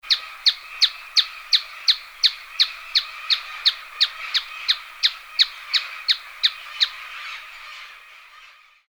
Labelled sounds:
Planalto Tapaculo (Scytalopus pachecoi)
- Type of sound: canto
- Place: Eco Pousada Rio dos Touros, Brazil
- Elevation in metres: 1320
- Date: 2018-05-22 09:05